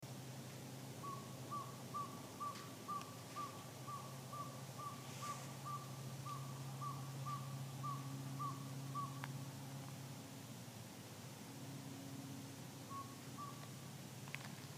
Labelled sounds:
Northern Saw-whet Owl (Aegolius acadicus)
- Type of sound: song
- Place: Cedar Crest, Bernalillo County, New Mexico, United States
- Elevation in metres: 2200
- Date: 2016-02-09 19:45